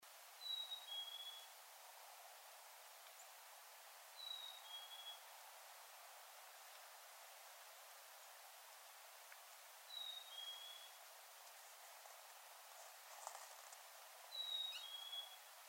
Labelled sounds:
Black-capped Chickadee (Poecile atricapillus)
- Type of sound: song
- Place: Hulbert Township (near Hulbert), Chippewa County, Michigan, United States
- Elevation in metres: 220
- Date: 2016-02-17 13:00